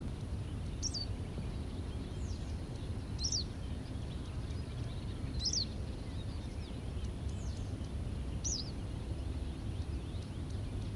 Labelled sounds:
Western Yellow Wagtail (Motacilla flava)
- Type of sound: call, song
- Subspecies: iberiae
- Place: Fermelã, Estarreja, Aveiro, Portugal
- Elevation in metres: 0
- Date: 2015-06-09 07:38